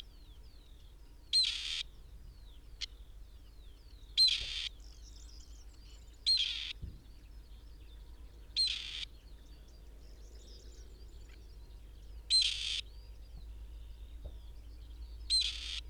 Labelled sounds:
Grey Partridge (Perdix perdix)